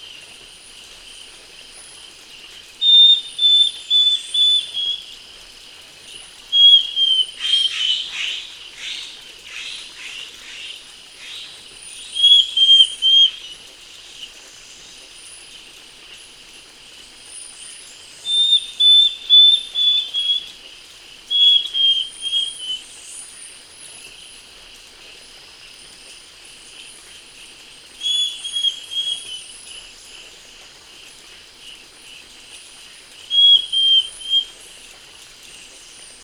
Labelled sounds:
Cordillera Azul Antbird (Myrmoderus eowilsoni)
- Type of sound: song